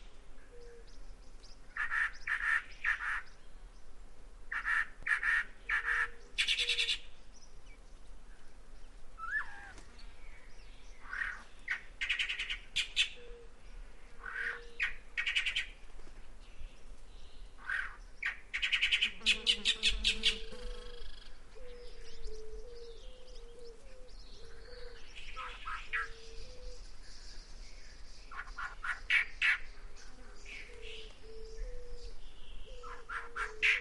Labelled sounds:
Long-tailed Mockingbird (Mimus longicaudatus)
- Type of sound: song